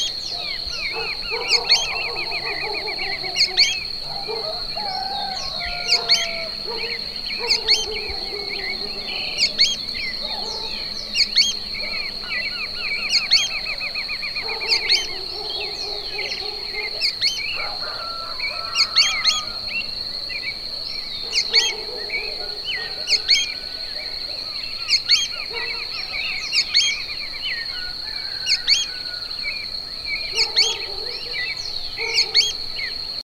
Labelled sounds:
Sooty-fronted Spinetail (Synallaxis frontalis)
- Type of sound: song